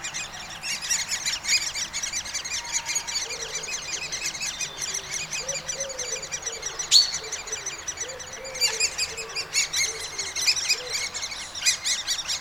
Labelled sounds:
Great Spotted Woodpecker (Dendrocopos major)
- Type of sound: begging call